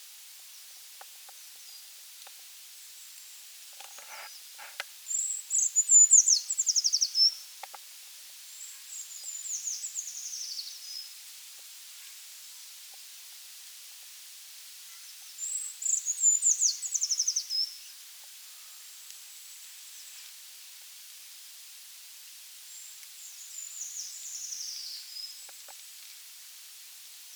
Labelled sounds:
Eurasian Treecreeper (Certhia familiaris)
- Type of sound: song